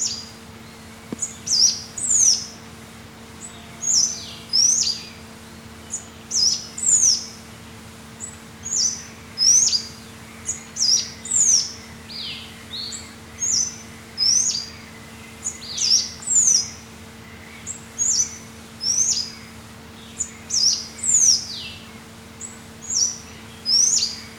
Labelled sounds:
White-naped Brushfinch (Atlapetes albinucha)
- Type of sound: song